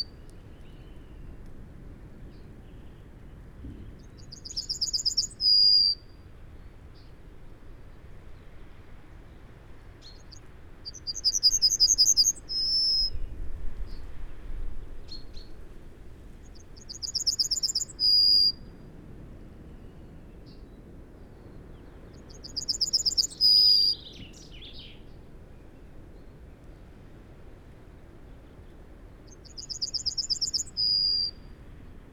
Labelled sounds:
Yellowhammer (Emberiza citrinella)
- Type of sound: song